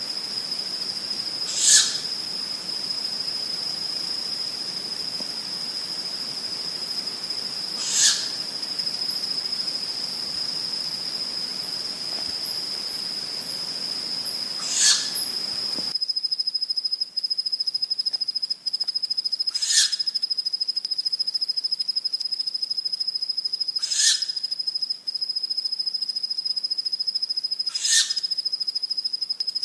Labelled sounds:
Omani Owl (Strix butleri)
- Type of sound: call